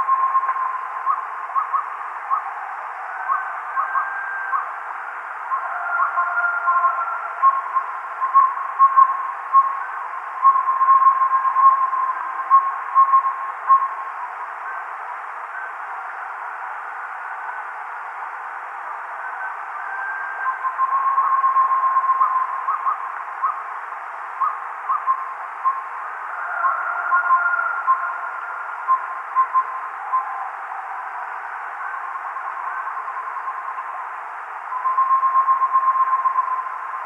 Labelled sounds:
Collared Owlet (Taenioptynx brodiei)
- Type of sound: song